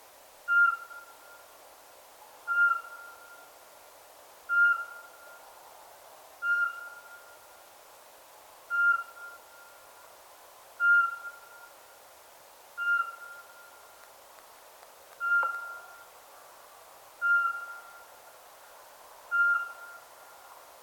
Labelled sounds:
Eurasian Pygmy Owl (Glaucidium passerinum)
- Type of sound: song